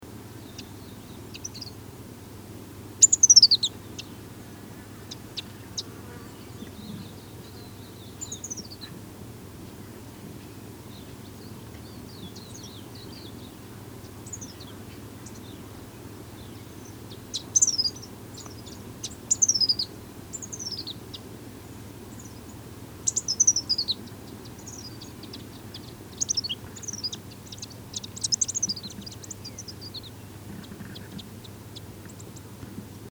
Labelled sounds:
Yellow-rumped Thornbill (Acanthiza chrysorrhoa)
- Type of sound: call, song
- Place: Bakers Beach, Tasmania, Australia
- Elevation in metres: 10
- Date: 2019-10-29 09:00